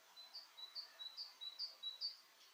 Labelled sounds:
Great Tit (Parus major)
- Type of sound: song
- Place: Marseille, Bouches-du-Rhône, Provence-Alpes-Côte d'Azur, France
- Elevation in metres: 110
- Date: 2019-06-09 11:54